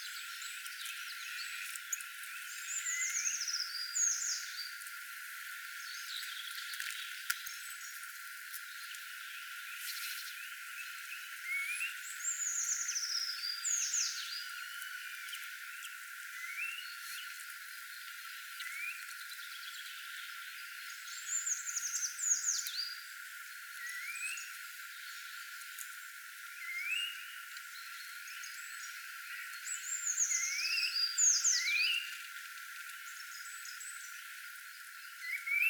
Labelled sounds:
Eurasian Treecreeper (Certhia familiaris)
- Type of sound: song